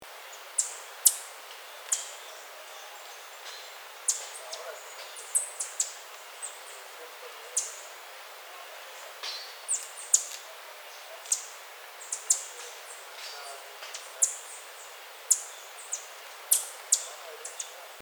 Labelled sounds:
Multicolored Tanager (Chlorochrysa nitidissima)
- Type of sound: call
- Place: El 18, Valle del Cauca, Colombia
- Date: 2008-07-17 10:00